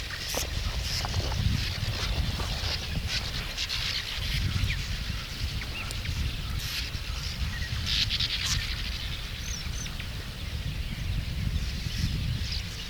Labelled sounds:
Sand Martin (Riparia riparia)